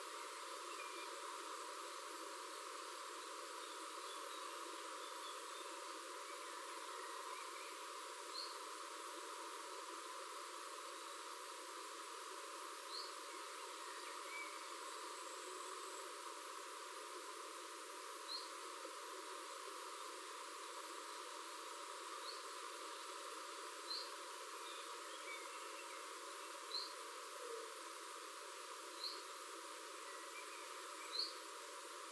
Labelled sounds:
Common Chiffchaff (Phylloscopus collybita)
- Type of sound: call